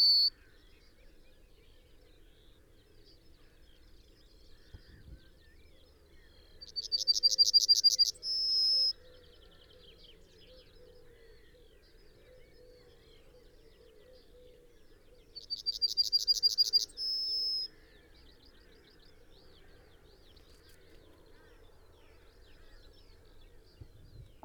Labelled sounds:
Yellowhammer (Emberiza citrinella)